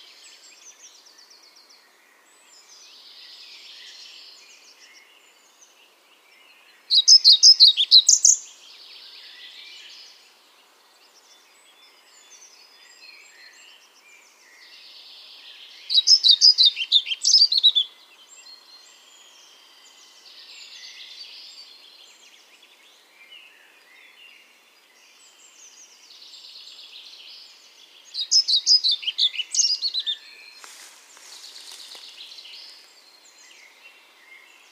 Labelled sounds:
European Pied Flycatcher (Ficedula hypoleuca)
- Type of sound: song